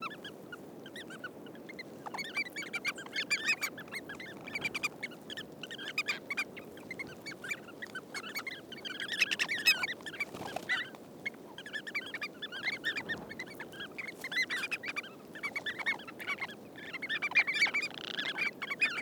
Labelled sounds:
Common Redshank (Tringa totanus)
- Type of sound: call
- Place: Boulmer, Northumberland, England, United Kingdom
- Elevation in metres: 0
- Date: 2010-10-20 10:30
- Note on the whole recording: feeding flock 20 in seaweed; very close, mic is among the birds